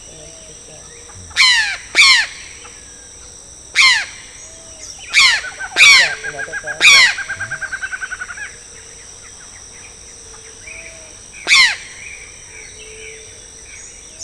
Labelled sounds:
Brown Jay (Psilorhinus morio)
- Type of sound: call